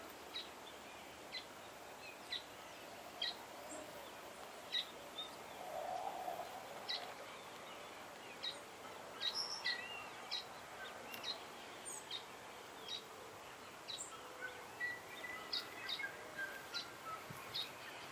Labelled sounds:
Sooty-fronted Spinetail (Synallaxis frontalis)
- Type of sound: call
- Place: Cristianópolis, Fazenda Marco Polo - Goiás, Brazil
- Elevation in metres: 800
- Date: 2022-07-09 6:51